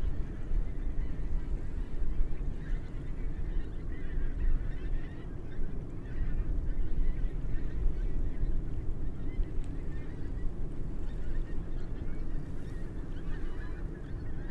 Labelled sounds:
Pink-footed Goose (Anser brachyrhynchus)